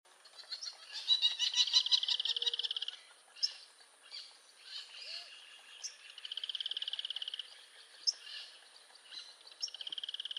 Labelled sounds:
Yellow-chinned Spinetail (Certhiaxis cinnamomeus)
- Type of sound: call, duet, song
- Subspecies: russeolus
- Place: Laney Rickman Nature Reserve, Beni Department, Bolivia
- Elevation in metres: 160
- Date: 2021-11-09 13:02